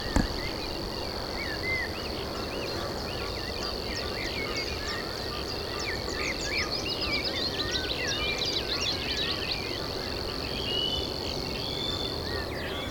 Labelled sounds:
Savi's Warbler (Locustella luscinioides)
- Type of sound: song
- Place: Kalmthout, Antwerpen, Vlaanderen, Belgium
- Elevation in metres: 10
- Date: 2018-04-21 00:00